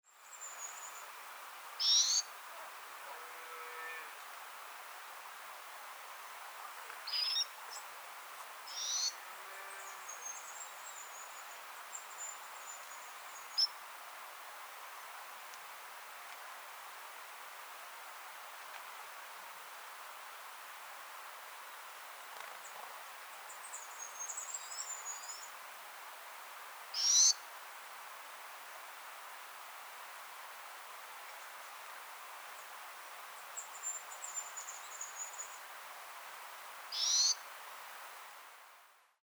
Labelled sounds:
White-banded Tyrannulet (Mecocerculus stictopterus)
- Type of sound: call
- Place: Parque Natural Los Nevados, Colombia
- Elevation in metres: 3500
- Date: 2017-02-09 16:52